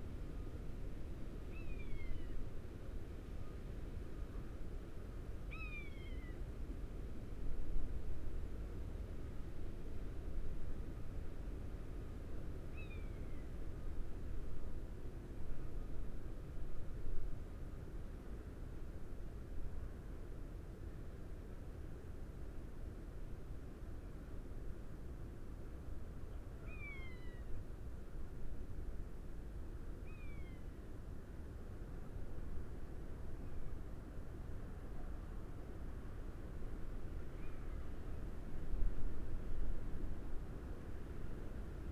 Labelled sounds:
Common Buzzard (Buteo buteo)